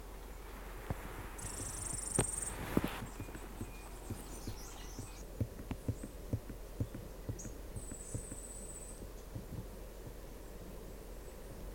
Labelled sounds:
Yellow-faced Grassquit (Tiaris olivaceus)
- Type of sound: song
- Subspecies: pusillus
- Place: Savegre Hotel, San Gerardo de Dota, Costa Rica
- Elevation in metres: 2200
- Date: 2020-03-09 07:30